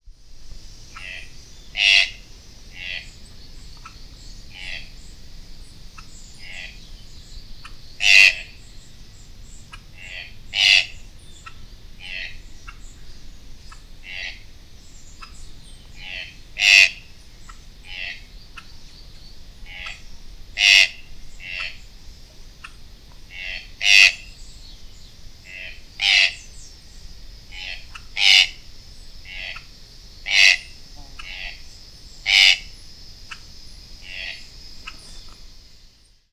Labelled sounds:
Green-billed Toucan (Ramphastos dicolorus)
- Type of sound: duet
- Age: adult
- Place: Campos do Jordão, São Paulo, Brazil
- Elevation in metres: 1200
- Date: 2021-03-14 18:00